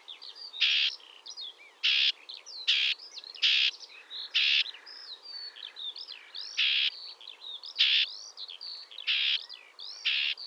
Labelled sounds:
Common Whitethroat (Curruca communis)